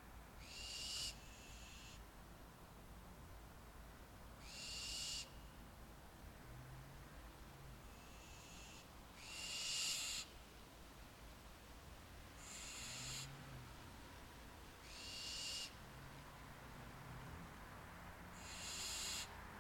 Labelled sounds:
Western Barn Owl (Tyto alba)
- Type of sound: begging call